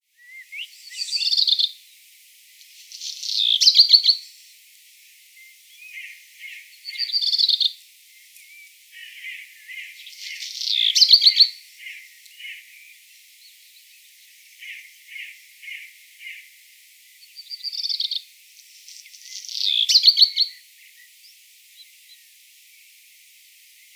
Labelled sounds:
Black Redstart (Phoenicurus ochruros)
- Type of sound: song
- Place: Badra, Kyffhaeuser, Thueringen, Germany
- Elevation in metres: 219
- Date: 2008-05-24
- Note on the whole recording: at the roof of a building, surrounded by gardens